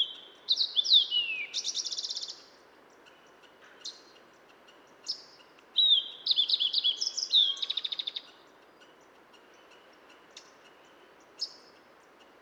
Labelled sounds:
Sooty Fox Sparrow (Passerella unalaschcensis)
- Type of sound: song